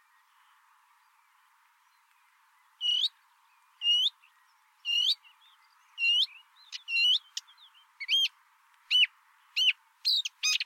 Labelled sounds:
Marsh Warbler (Acrocephalus palustris)
- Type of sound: song